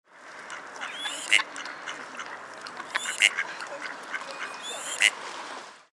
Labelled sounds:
Gadwall (Mareca strepera)
- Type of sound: song
- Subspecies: strepera
- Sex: female
- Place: Pruszków, pruszkowski, mazowieckie, Poland
- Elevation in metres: 100
- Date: 2015-01-16 15:00